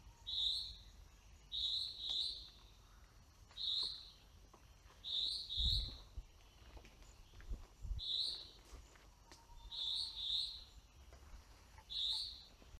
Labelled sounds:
Yellow-bellied Bulbul (Alophoixus phaeocephalus)
- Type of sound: alarm call